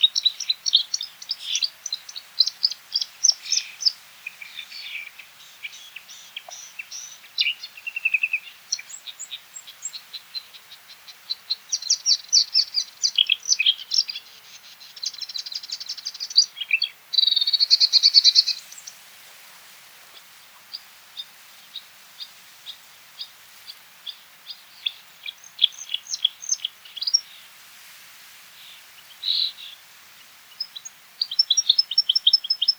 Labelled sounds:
Marsh Warbler (Acrocephalus palustris)
- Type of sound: song